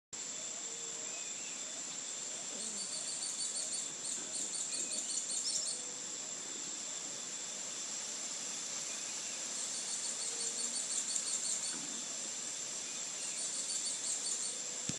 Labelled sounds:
Sapphire-throated Hummingbird (Chrysuronia coeruleogularis)
- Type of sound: song
- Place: Ciénaga de Marimonda, Necoclí, Antioquia, Colombia
- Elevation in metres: 30
- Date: 2016-10-19 06:13
- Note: Bird low in secondary growth alongside a cattle pasture